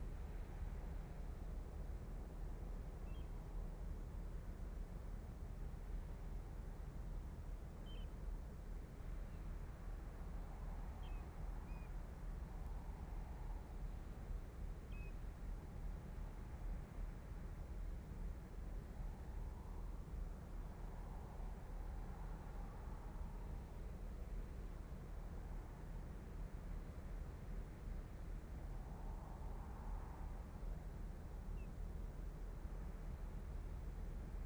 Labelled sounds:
European Golden Plover (Pluvialis apricaria)
- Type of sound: nocturnal flight call
- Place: Kabeltromlebakken, Grenen, Skagen, Fredrikshavn Kommune, Denmark
- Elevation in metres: 0
- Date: 2020-08-14 00:02